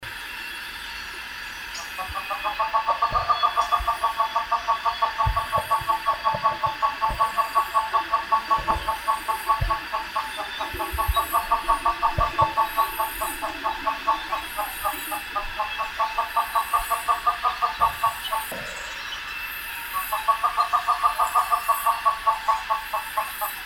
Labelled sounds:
Hainan Peacock-Pheasant (Polyplectron katsumatae)
- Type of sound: call
- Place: China Jianfengling Nature Reserve, Hainan Island, China
- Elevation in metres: 980
- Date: 2011-05-09 11:30